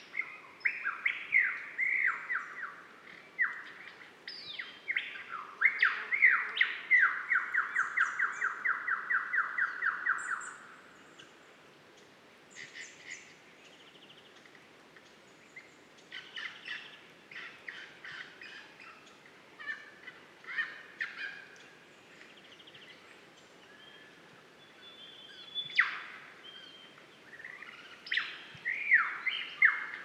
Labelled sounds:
Superb Lyrebird (Menura novaehollandiae)
- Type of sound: song